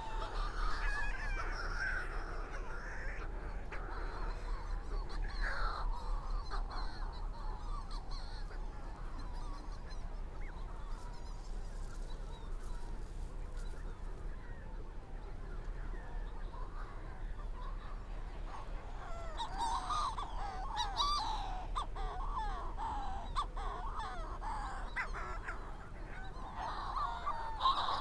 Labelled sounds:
Manx Shearwater (Puffinus puffinus)
- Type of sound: call